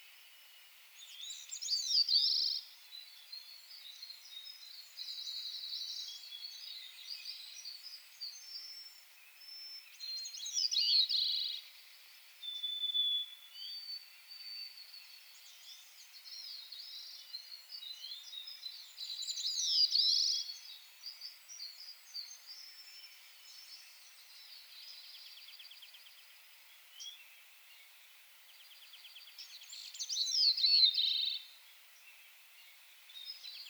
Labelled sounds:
Bicknell's Thrush (Catharus bicknelli)
- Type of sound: song